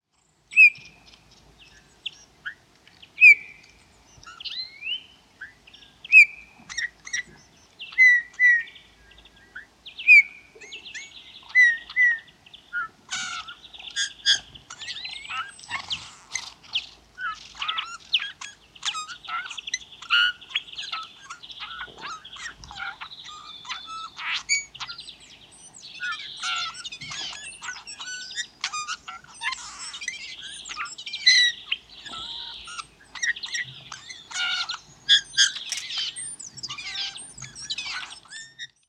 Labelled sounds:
Eurasian Bullfinch (Pyrrhula pyrrhula)
- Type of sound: call, song
- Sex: female, male
- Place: Bådahällan, Umeå Municipality, Västerbotten County, Sweden
- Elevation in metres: 0
- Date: 2023-02-22 08:00
- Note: SNR 48 dB (ISO/ITU)